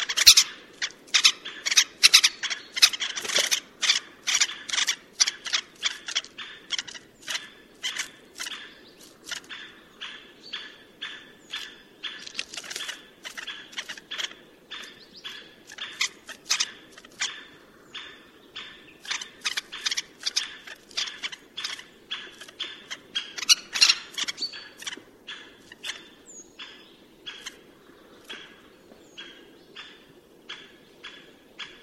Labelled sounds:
White-backed Woodpecker (Dendrocopos leucotos)
- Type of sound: Call